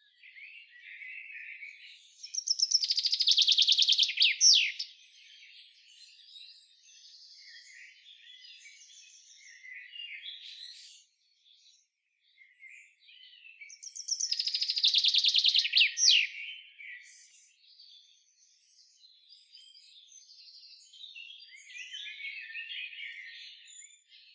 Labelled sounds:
Common Chaffinch (Fringilla coelebs)
- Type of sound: song